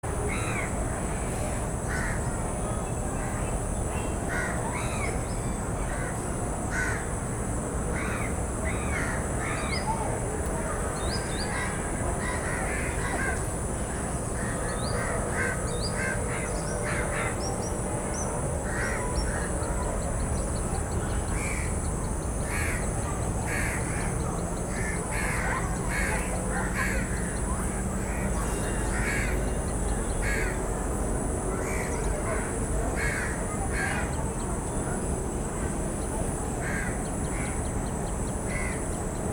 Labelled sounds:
Green Sandpiper (Tringa ochropus)
- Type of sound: alarm call, flight call
- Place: Bardez (near Calangute), North Goa, Goa, India
- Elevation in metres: 10
- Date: 2014-11-16 18:00